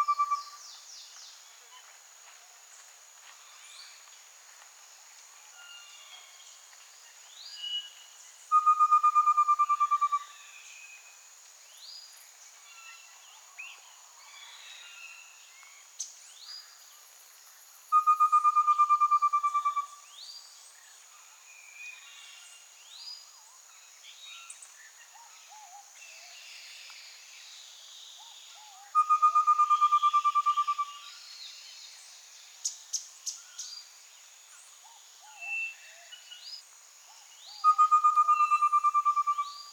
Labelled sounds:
Amazonian Pygmy Owl (Glaucidium hardyi)
- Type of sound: song